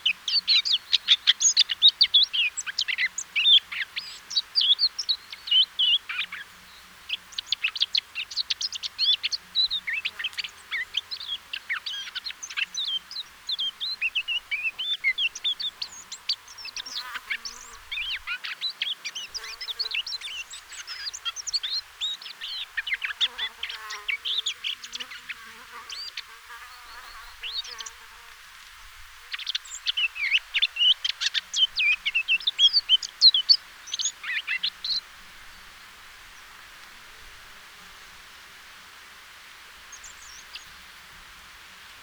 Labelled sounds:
Eurasian Blackcap (Sylvia atricapilla)
- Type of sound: subsong